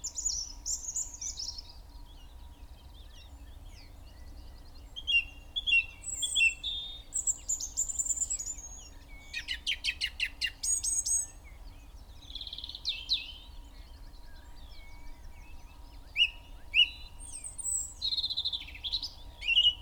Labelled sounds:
Song Thrush (Turdus philomelos)
- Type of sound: song